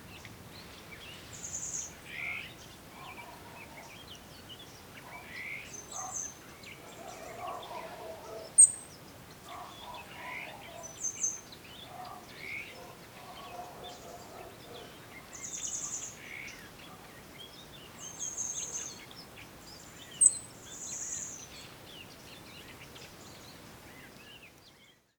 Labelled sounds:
Grey Wagtail (Motacilla cinerea)